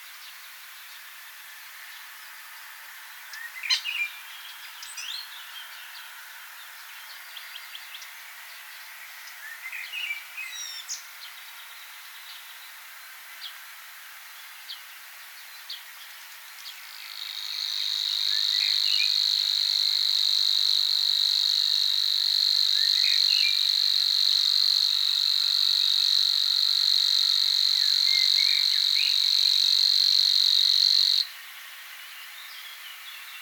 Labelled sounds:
Savi's Warbler (Locustella luscinioides)
- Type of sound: song